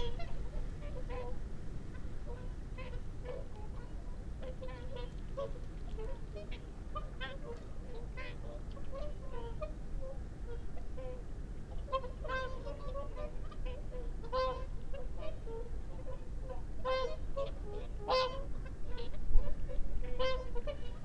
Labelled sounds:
Whooper Swan (Cygnus cygnus)